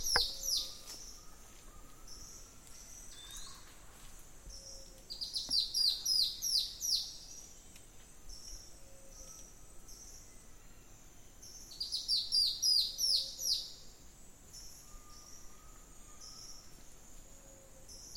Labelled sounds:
Black-throated Antbird (Myrmophylax atrothorax)
- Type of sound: song
- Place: San José del Guaviare, Guaviare, Colombia
- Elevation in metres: 190
- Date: 2013-07-01 11:00